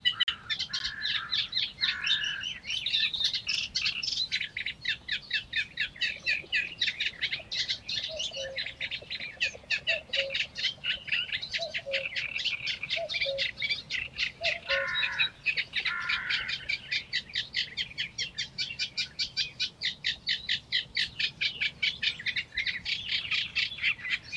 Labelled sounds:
Eurasian Reed Warbler (Acrocephalus scirpaceus)
- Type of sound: song
- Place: Ziestsee (near Heidesee), Brandenburg, Germany
- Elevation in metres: 40
- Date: 2015-05-21 06:15